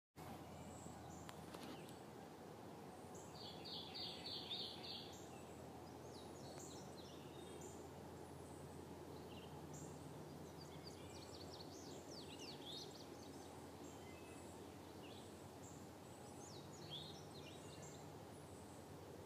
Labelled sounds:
Kentucky Warbler (Geothlypis formosa)
- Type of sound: song
- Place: New Kensington, Allegheny County, Pennsylvania, United States
- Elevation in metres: 340
- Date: 2015-06-21 09:30